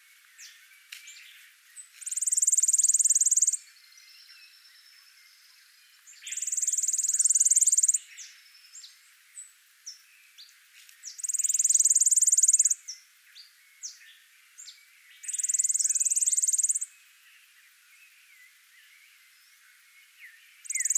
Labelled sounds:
Fawn-breasted Tanager (Pipraeidea melanonota)
- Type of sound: song